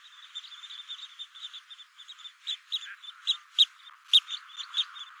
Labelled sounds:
Parrot Crossbill (Loxia pytyopsittacus)
- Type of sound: flight call
- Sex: female
- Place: Driebergen-Rijsenburg, Utrechtse Heuvelrug, Utrecht, Netherlands
- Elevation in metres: 10
- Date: 2013-10-23 16:52